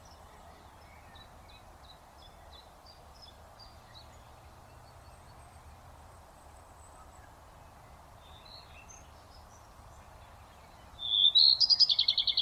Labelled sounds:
Common Redstart (Phoenicurus phoenicurus)